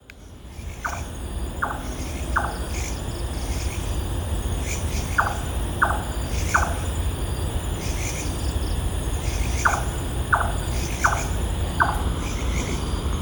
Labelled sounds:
Large-tailed Nightjar (Caprimulgus macrurus)
- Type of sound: call
- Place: Mount Faber Park, Singapore
- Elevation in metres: 100
- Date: 2020-11-12 20:30